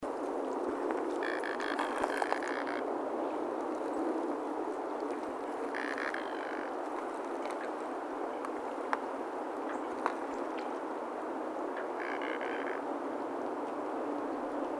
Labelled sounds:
Anhinga (Anhinga anhinga)
- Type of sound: call
- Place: Capitol Lake, Baton Rouge, Louisiana, United States
- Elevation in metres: 10
- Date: 2010-12-05 13:00
- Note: Alarm calls from a female-plumaged bird that had just been chased off a lake-side perch when I arrived. Swimming as vocalized with only head showing. As always when vocalizing, throat was triangular